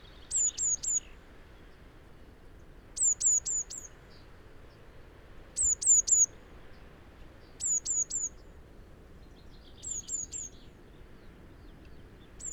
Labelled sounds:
Eurasian Blue Tit (Cyanistes caeruleus)
- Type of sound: call